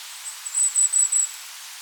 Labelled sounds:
Goldcrest (Regulus regulus)
- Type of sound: call
- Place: Gmina Turawa (near Zawada), województwo opolskie, Poland
- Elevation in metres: 170
- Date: 2022-01-23 13:30